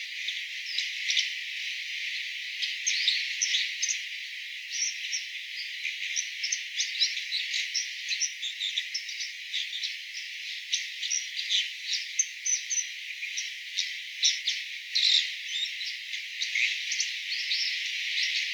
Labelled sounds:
White-throated Dipper (Cinclus cinclus)
- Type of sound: song
- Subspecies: cinclus
- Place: Papendrecht, Papendrecht, Zuid-Holland, Netherlands
- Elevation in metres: 0
- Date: 2018-01-05 12:28